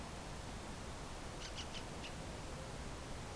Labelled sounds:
Ring Ouzel (Turdus torquatus)
- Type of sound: nocturnal flight call
- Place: Drachten, Smallingerland, Friesland, Netherlands
- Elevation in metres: 0
- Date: 2023-04-23 01:00